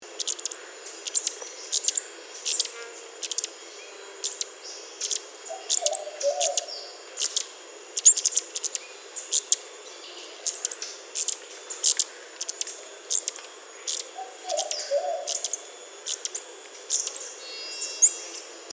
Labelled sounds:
Paradise Tanager (Tangara chilensis)
- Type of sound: call
- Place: Cristalino Jungle Lodge, MT, Brazil
- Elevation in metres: 250
- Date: 2009-09-14 12:00